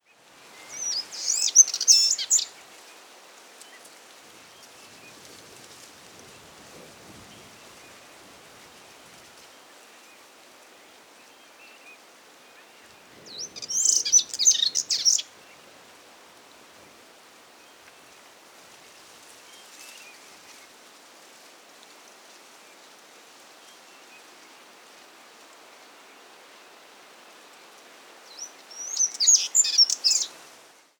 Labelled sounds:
Reunion Stonechat (Saxicola tectes)
- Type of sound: song
- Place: Bébour, Saint-Benoît, France
- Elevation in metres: 1300
- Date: 2017-10-09 13:25